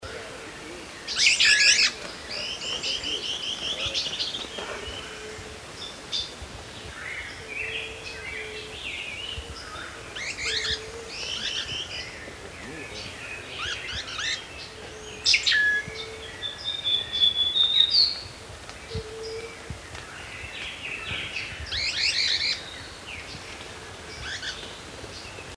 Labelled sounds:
Slaty Becard (Pachyramphus spodiurus)
- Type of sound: call
- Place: Loja: 'Reserva Jorupe' ca. 4 km E Macará, Ecuador
- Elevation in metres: 800
- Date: 2005-03-01 11:20